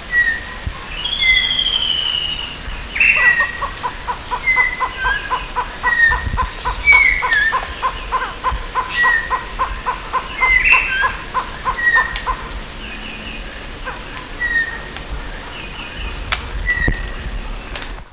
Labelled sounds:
Yellow-backed Oriole (Icterus chrysater)
- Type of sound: song